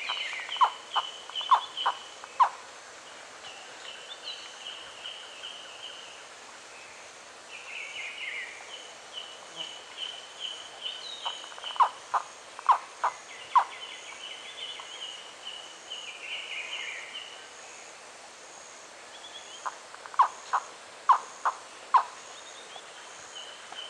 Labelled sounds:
Manu Antbird (Cercomacra manu)
- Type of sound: song